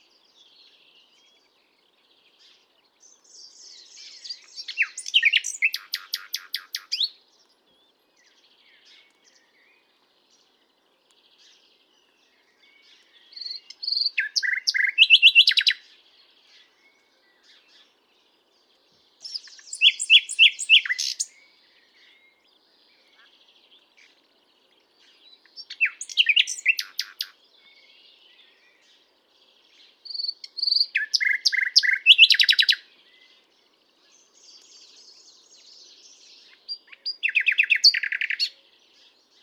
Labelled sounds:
Common Nightingale (Luscinia megarhynchos)
- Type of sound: song